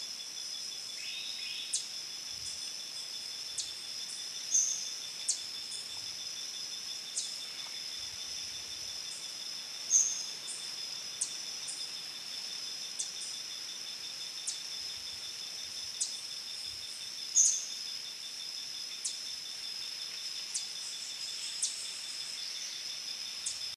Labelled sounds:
Green Honeycreeper (Chlorophanes spiza)
- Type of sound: call